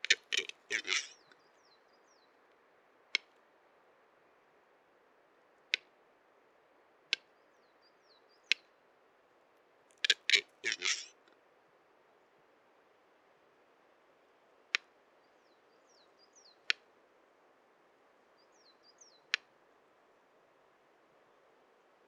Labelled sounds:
Western Capercaillie (Tetrao urogallus)
- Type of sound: song